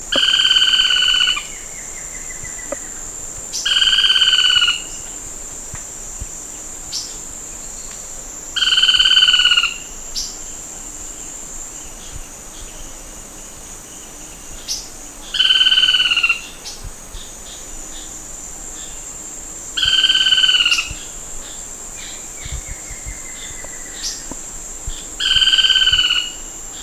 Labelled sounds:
Chestnut-crowned Foliage-gleaner (Automolus rufipileatus)
- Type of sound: song
- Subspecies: consobrinus
- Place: Manú Province, Madre de Dios, Peru
- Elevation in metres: 440
- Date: 2014-08-03 09:00
- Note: Singing from young secondary forest